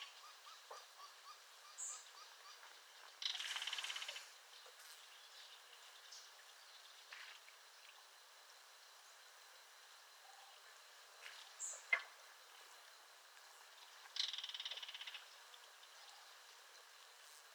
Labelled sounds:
Belted Kingfisher (Megaceryle alcyon)
- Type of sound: call